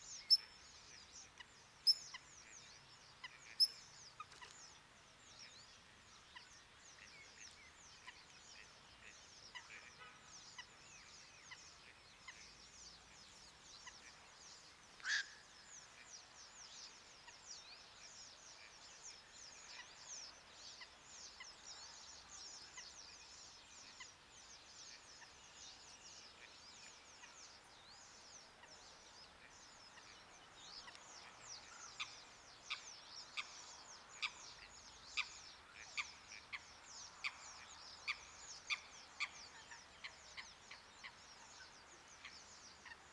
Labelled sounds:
Eurasian Coot (Fulica atra)
- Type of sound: call